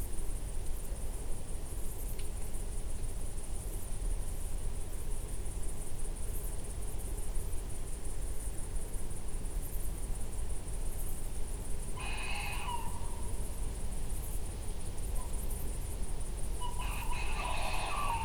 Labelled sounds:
Tawny Owl (Strix aluco)